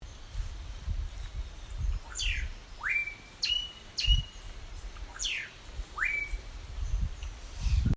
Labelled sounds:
Melodious Blackbird (Dives dives)
- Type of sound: song
- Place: Arenal Observatory Lodge, Fortuna, Costa Rica
- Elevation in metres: 750
- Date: 2016-07-25 09:00
- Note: Singing and displaying from about 20ft away at the top of a tree in a manicured garden area